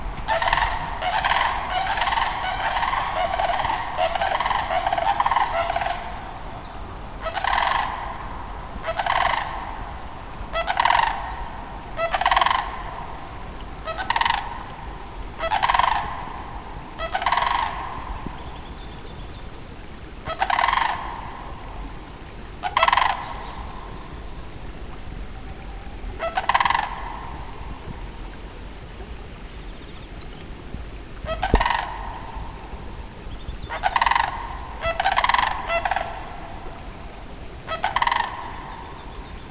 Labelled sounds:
Sandhill Crane (Antigone canadensis)
- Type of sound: call
- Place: Kings Hill Area, Little Belts, Lewis and Clark National Forest, Cascade County, Montana, United States
- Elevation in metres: 2300
- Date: 2017-05-07 12:08